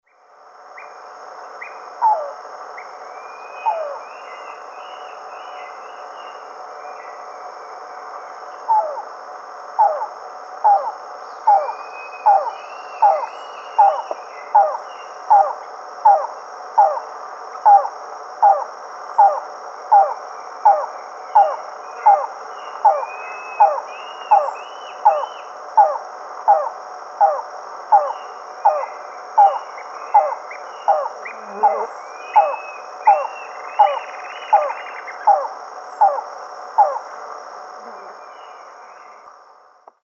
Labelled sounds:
Pearly-breasted Cuckoo (Coccyzus euleri)
- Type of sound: song
- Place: Ka a guy Rorry, Caaguazu, Paraguay
- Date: 2002-11-25